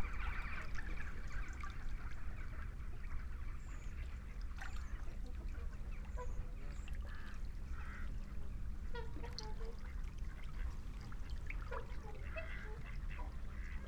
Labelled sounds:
Whooper Swan (Cygnus cygnus)